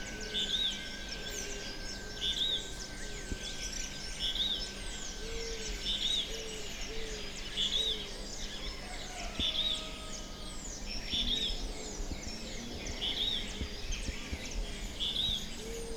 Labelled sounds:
Yellow-bellied Elaenia (Elaenia flavogaster)
- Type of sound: dawn song
- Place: Puerto Iguazú, Misiones, Argentina
- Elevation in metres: 160
- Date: 2022-12-08 05:29
- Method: in the hand
- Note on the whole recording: Vocalizando antes del amanecer. Song before dawn